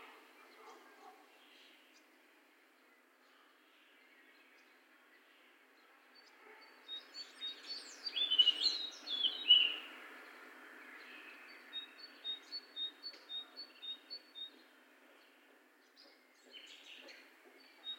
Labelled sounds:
Common Blackbird (Turdus merula)